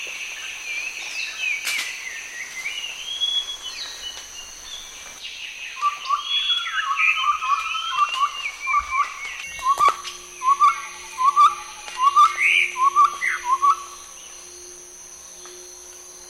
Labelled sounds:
Chestnut-rumped Babbler (Stachyris maculata)